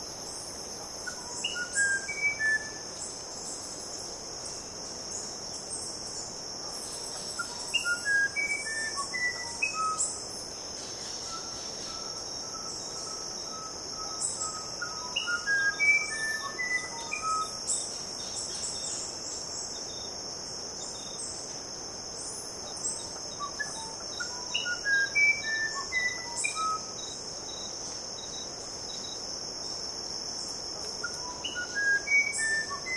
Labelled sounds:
Musician Wren (Cyphorhinus arada)
- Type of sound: song